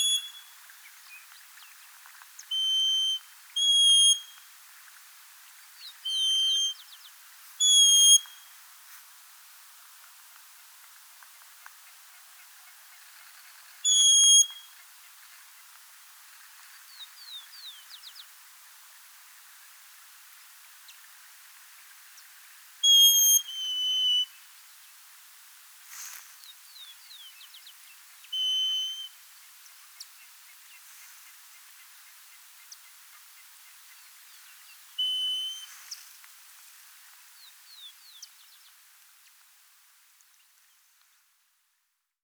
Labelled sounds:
Magellanic Oystercatcher (Haematopus leucopodus)